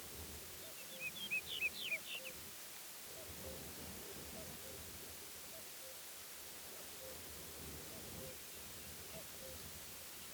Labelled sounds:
Common Rock Thrush (Monticola saxatilis)
- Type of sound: call, song
- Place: Arrondissement de Carpentras (near Bédoin), Vaucluse, Provence-Alpes-Côte d'Azur, France
- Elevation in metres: 1800
- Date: 2022-04-22 07:30